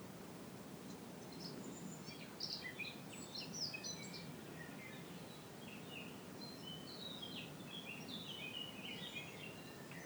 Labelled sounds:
Eurasian Blackcap (Sylvia atricapilla)
- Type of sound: song